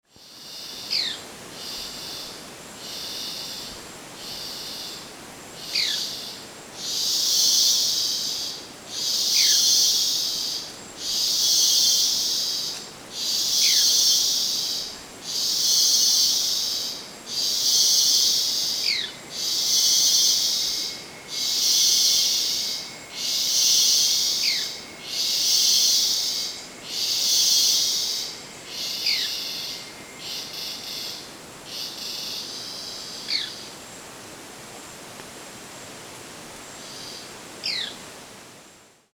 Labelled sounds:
White-collared Manakin (Manacus candei)
- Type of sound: call
- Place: Omega Tours Lodge, La Cuenca, Atlantida, Honduras
- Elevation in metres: 220
- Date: 2015-08-14 12:50
- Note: Single calling female. Affected by cicadas